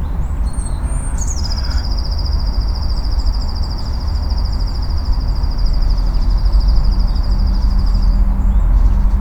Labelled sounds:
Eurasian Blue Tit (Cyanistes caeruleus)
- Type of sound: song
- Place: Dziki Park Angielski na Gocławiu (near Warszawa), Warszawa, Mazowieckie, Poland
- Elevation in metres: 80
- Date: 2024-03-15 06:30
- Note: night recording, town park, very long second phrase